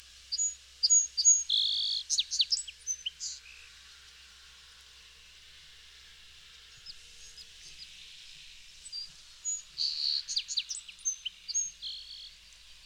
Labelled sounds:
Song Sparrow (Melospiza melodia)
- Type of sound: song
- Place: Paredones, Ahome, Sinaloa, Mexico
- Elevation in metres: 0
- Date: 2020-03-08 11:30
- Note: wiltronics mono amplified tascam DR05 audacity normalized at -10 db and aufilter to remove low noise